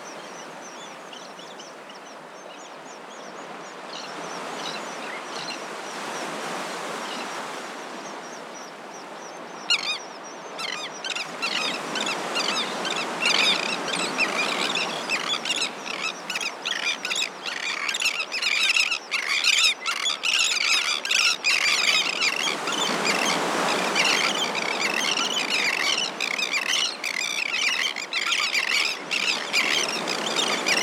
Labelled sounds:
Elegant Tern (Thalasseus elegans)
- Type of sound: call